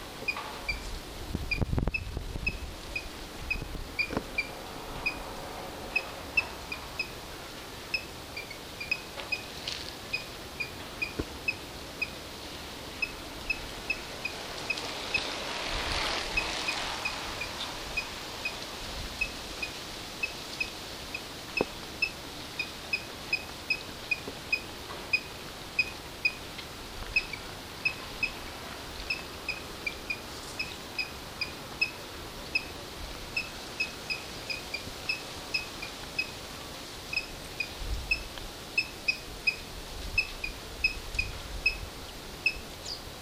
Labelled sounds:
Water Rail (Rallus aquaticus)
- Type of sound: call